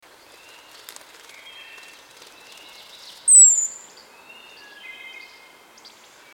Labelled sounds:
Wood Thrush (Hylocichla mustelina)
- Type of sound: alarm call
- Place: Wild River State Park, Chisago County, Minnesota, United States
- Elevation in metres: 260
- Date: 2014-05-10 05:44
- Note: Certainty slightly less than 100%. The bird was not seen, but I was attempting to record a singing Wood Thrush that had stopped singing not long before this call. Sonogram looks similar to other recordings of Wood Thrush alarm calls. Recorded with Olympus LS-10S and parabolic reflector